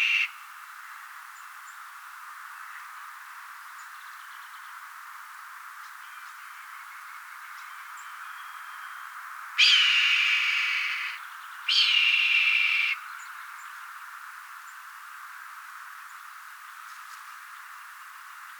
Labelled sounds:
Red-tailed Hawk (Buteo jamaicensis)
- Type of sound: call